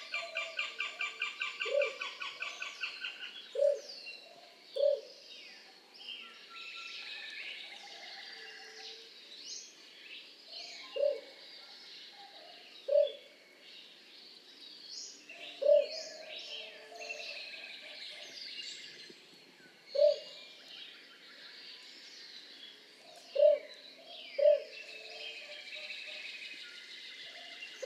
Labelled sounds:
Russet-crowned Motmot (Momotus mexicanus)
- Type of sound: call